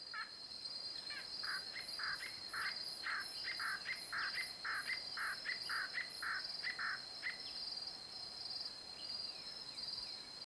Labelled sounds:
Rio de Janeiro Antbird (Cercomacra brasiliana)
- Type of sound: call, song
- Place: Fazenda Estiva - Dom Joaquim, Minas Gerais, Brazil
- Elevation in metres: 650
- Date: 2013-11-20 09:00
- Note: Two individuals viewed on a Atlantic Forest edge